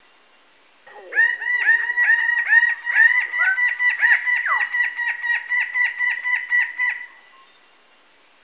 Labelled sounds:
Red Bird-of-paradise (Paradisaea rubra)
- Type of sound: song
- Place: South Waigeo, Raja Ampat Regency, West Papua, Indonesia
- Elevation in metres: 320
- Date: 2019-08-06 06:30
- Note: SEX: males